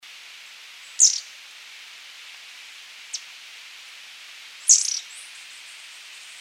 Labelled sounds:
Cinnamon Flycatcher (Pyrrhomyias cinnamomeus)
- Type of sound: song
- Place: Locotal, La Siberia, Santa Cruz, Bolivia
- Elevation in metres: 2500
- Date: 2021-02-21 14:32
- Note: DCB 825-9Bc